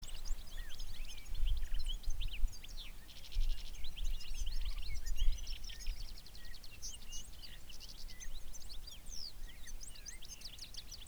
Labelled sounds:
European Goldfinch (Carduelis carduelis)
- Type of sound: song
- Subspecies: brevirostris
- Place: Lerik, Ardabil Province, Azerbaijan
- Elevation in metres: 1600
- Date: 2019-04-13 10:30